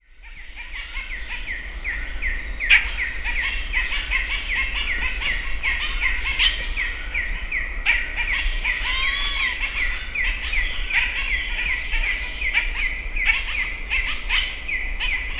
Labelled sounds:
White-throated Bulbul (Alophoixus flaveolus)
- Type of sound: call, song
- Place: Thi Nuey Station, Thung Yai Naresuan Wildlife Sanctuary, Thailand
- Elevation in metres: 800
- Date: 2015-04-15 09:00